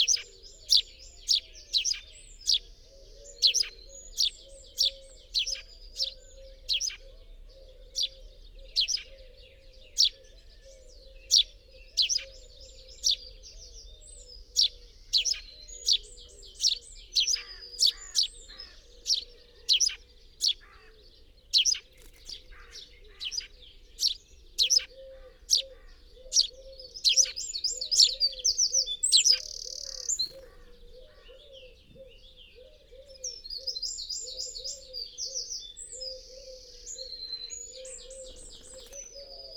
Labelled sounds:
Eurasian Tree Sparrow (Passer montanus)
- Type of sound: call, song
- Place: Ryedale District (near Helperthorpe), North Yorkshire, England, United Kingdom
- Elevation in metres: 80
- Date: 2013-05-02 05:12